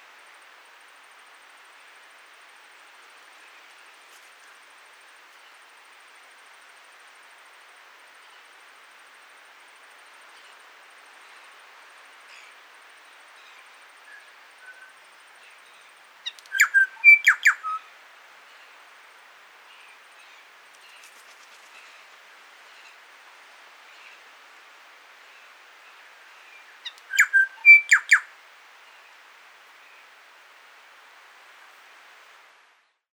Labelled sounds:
New Zealand Bellbird (Anthornis melanura)
- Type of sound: song